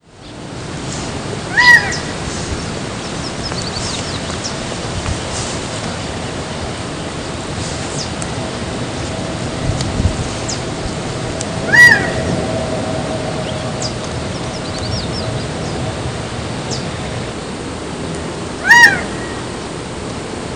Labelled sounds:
Gambel's Quail (Callipepla gambelii)
- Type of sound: song
- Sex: male
- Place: Wetlands Park, Las Vegas, Clark, Nevada, United States
- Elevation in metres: 500
- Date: 2013-06-11 09:30